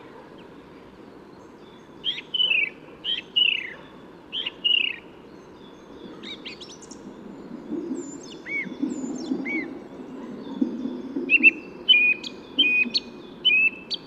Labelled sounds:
Song Thrush (Turdus philomelos)
- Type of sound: song